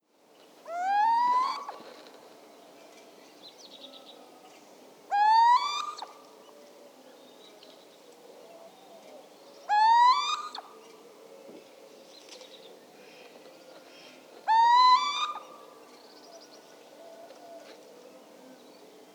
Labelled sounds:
Little Owl (Athene noctua)
- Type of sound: Mating calls, call, song
- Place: Albi, Tarn, Occitanie, France
- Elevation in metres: 170
- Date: 2020-04-02 21:25